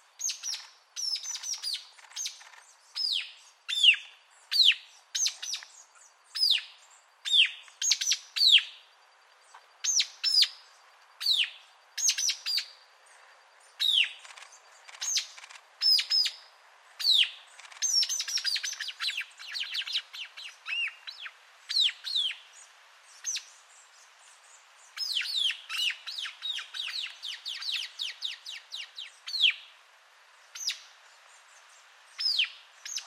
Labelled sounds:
White-capped Tanager (Sericossypha albocristata)
- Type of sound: call